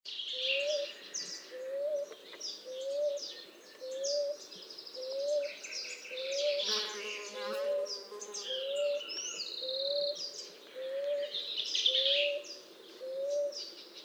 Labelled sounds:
Common Ground Dove (Columbina passerina)
- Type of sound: song
- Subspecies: pallescens
- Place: San Bernardino National Wildlife Refuge, Cochise County, Arizona, United States
- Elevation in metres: 1100
- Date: 2015-06-07 09:17
- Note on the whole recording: singing from 15m up in the subcanopy of a cottonwood tree; different than recorded earlier today